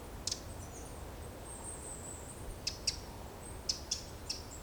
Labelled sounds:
Eurasian Wren (Troglodytes troglodytes)
- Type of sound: alarm call, call
- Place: Gmina Stegna (near Gdańsk), Nowy Dwór Gdański County, Pomeranian Voivodeship, Poland
- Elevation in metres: 10
- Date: 2019-10-20 12:00